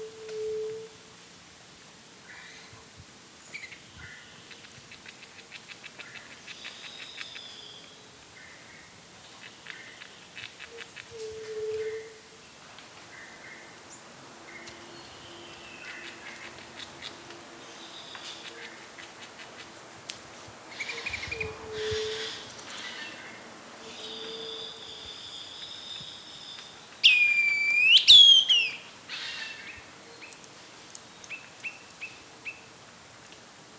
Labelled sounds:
Flammulated Flycatcher (Ramphotrigon flammulatum)
- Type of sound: song